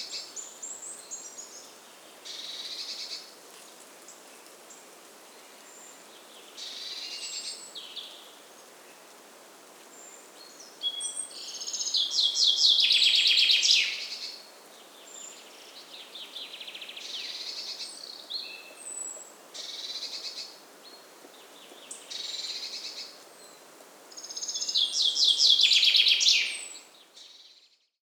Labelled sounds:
Common Chaffinch (Fringilla coelebs)
- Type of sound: song